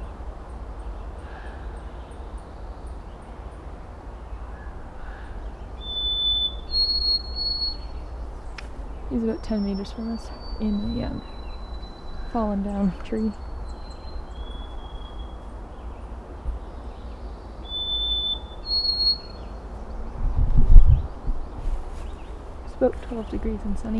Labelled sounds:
White-throated Sparrow (Zonotrichia albicollis)
- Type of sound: song